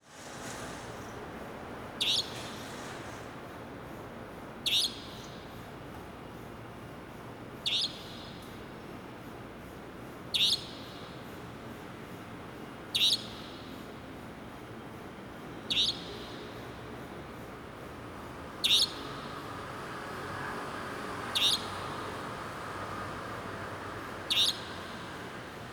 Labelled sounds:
Savanna Nightjar (Caprimulgus affinis)
- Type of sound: song
- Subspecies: stictomus
- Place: Houyi Station, Kaohsiung City, Taiwan
- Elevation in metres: 0
- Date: 2019-06-07 09:06